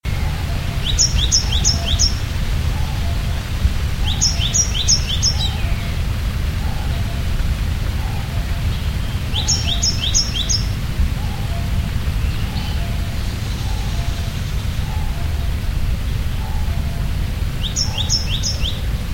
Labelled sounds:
Japanese Tit (Parus minor)
- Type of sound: song
- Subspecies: commixtus
- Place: Hunan province Yueyang Dong Ting Lake, China
- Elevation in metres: 25
- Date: 2010-06-12